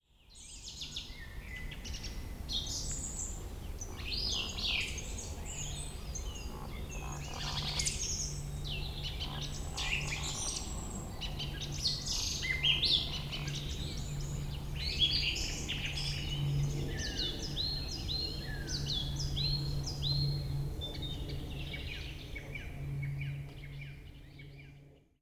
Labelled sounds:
Eurasian Woodcock (Scolopax rusticola)
- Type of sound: song
- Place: Naturpark Stromberg-Heuchelberg, Baden-Württemberg, Germany
- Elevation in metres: 300
- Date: 2019-06-13 22:06